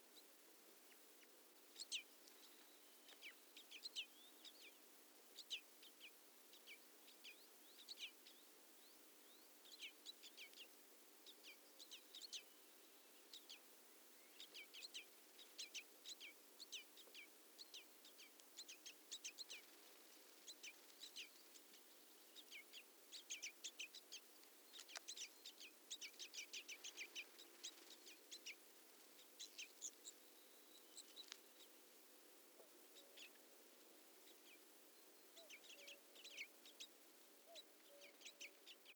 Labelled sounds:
Parrot Crossbill (Loxia pytyopsittacus)
- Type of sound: call
- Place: Jungfruberget, Falun, Sweden
- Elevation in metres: 180
- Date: 1981-06-01 07:00
- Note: Calls from a group of 10 birds in pine tops. (Old tape recording.)